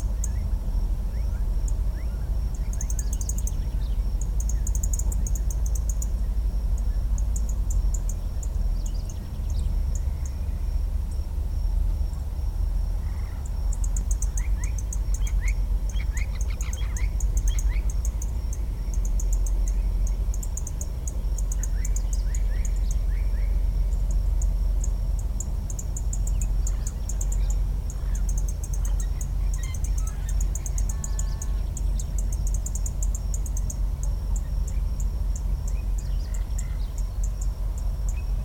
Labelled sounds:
Grassland Sparrow (Ammodramus humeralis)
- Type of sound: call, duet
- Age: adult
- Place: Foz do rio Sucupira, Porto Franco, Maranhão, Brazil
- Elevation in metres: 140
- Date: 2023-07-07 7:11
- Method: in the hand